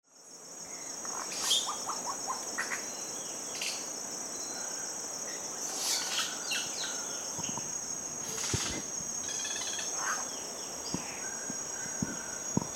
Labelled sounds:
Yellow-rumped Cacique (Cacicus cela)
- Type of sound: call, song
- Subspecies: cela
- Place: ACM Riberas del Zamora, Limón Indanza, Morona Santiago, Ecuador
- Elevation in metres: 650
- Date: 2014-04-12 16:30